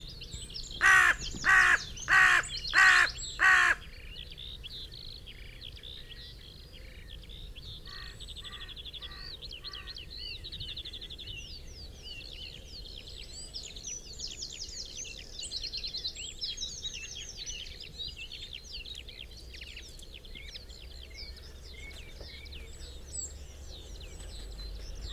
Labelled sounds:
Carrion Crow (Corvus corone)
- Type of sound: call
- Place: Ryedale District (near West Heslerton), North Yorkshire, England, United Kingdom
- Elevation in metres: 160
- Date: 2017-05-25 06:26